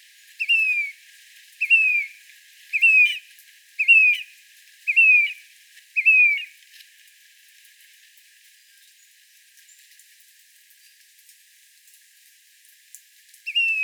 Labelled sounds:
Grey-bellied Cuckoo (Cacomantis passerinus)